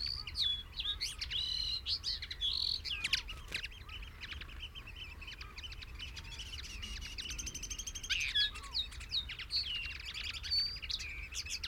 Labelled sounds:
Common Linnet (Linaria cannabina)